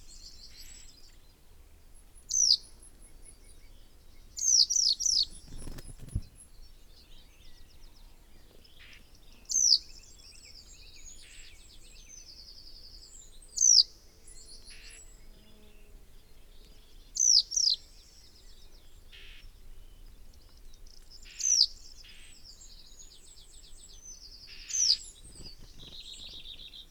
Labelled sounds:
Western Yellow Wagtail (Motacilla flava)
- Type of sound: call